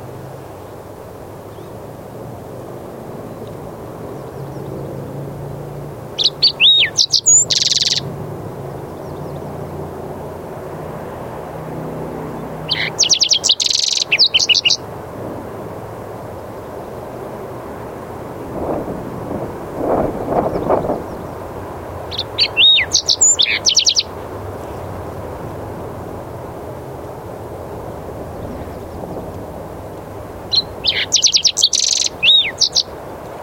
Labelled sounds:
Green-tailed Towhee (Pipilo chlorurus)
- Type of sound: song